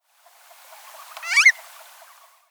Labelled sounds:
Andean Flicker (Colaptes rupicola)
- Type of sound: call
- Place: Parinacota, XV Region, Chile
- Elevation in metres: 4400
- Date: 2019-08-03 08:00